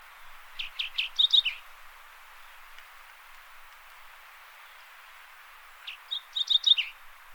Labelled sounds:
Olive Warbler (Peucedramus taeniatus)
- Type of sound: song
- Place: Rustler Park, Chiricahua Mountains, Cochise County, Arizona, United States
- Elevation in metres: 2570
- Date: 2007-07-06 09:03